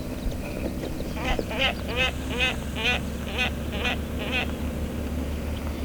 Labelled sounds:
White-faced Ibis (Plegadis chihi)
- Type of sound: alarm call, call, flight call
- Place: Privanzas Los Mochis Ahome, Sinaloa, Mexico
- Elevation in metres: 10
- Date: 2020-03-01 08:30